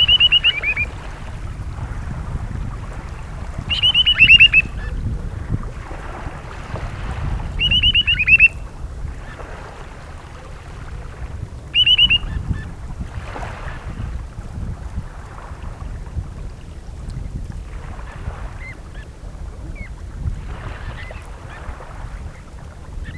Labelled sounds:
Terek Sandpiper (Xenus cinereus)